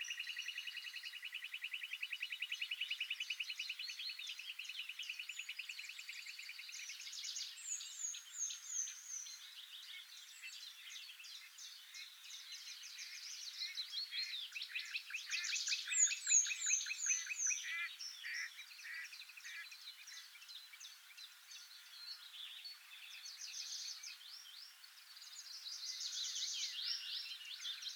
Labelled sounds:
Tree Pipit (Anthus trivialis)
- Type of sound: song